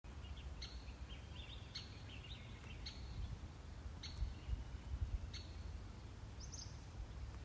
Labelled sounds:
Grey-capped Pygmy Woodpecker (Yungipicus canicapillus)
- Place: Shangrao Shi, Jiangxi Sheng, China
- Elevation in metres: 70
- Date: 2021-04-22 09:00